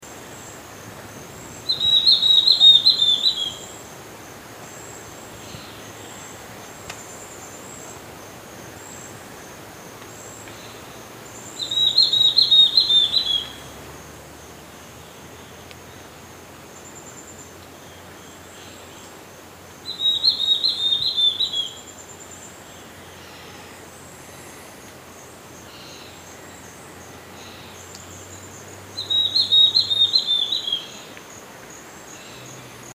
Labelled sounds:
Ferruginous-backed Antbird (Myrmoderus ferrugineus)
- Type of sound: song
- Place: Atta Canopy Walkway Lodge, Guyana
- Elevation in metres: 90
- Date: 2014-01-31 10:30